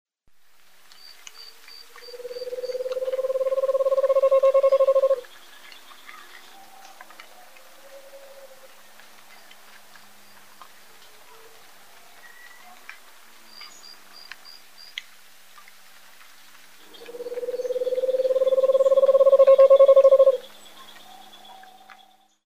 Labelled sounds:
Scaled Antpitta (Grallaria guatimalensis)
- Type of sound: song
- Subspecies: regulus
- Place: Loja: W of Celica, Ecuador
- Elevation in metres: 1600
- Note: Moore et al. 2013: Bird Sounds of Ecuador DVD. At dusk